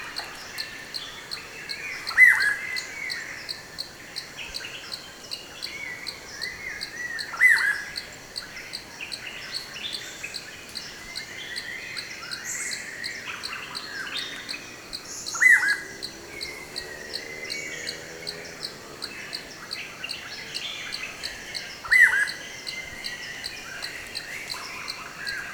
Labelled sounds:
Bar-bellied Pitta (Hydrornis elliotii)
- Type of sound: song
- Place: Cát Tiên National Park, Vietnam
- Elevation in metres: 130
- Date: 2018-03-19 07:00
- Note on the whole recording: One male on the ground, in evergreen forest with rattan and bamboo, north of Park HQ